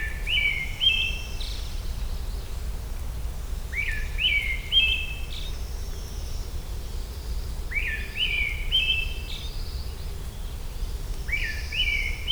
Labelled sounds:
Pale Thrush (Turdus pallidus)
- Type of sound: song